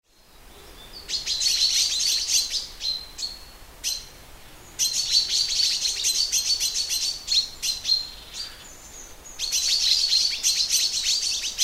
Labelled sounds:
Common Chaffinch (Fringilla coelebs)
- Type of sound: alarm call
- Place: De Brink, Meijendel, Wassenaar, ZH, Netherlands
- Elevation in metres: 2
- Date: 2011-07-20 07:15
- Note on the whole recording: Mobbing a Buzzard. [52.128, 4.335]